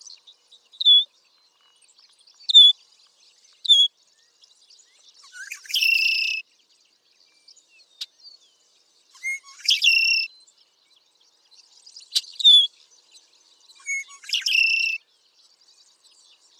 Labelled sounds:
Red-winged Blackbird (Agelaius phoeniceus)
- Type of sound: song
- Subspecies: phoeniceus
- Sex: male
- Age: adult
- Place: Prairie State Park, MO, United States
- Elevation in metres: 260
- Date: 2023-05-09 06:10
- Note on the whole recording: breeding in tallgrass prairie